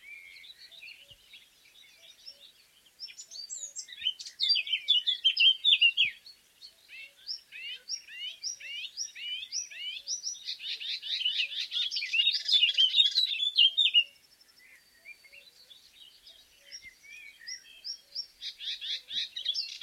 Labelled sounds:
Melodious Warbler (Hippolais polyglotta)
- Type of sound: song